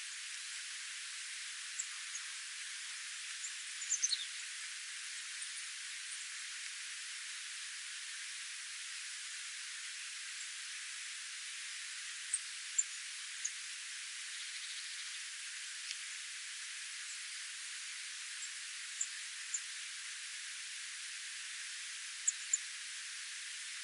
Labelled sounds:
Willow Tit (Poecile montanus)
- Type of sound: call